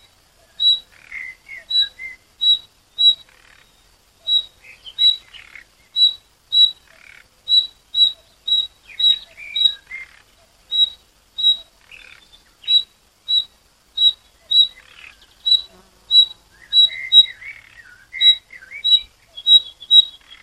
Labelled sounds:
Common Nightingale (Luscinia megarhynchos)
- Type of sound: call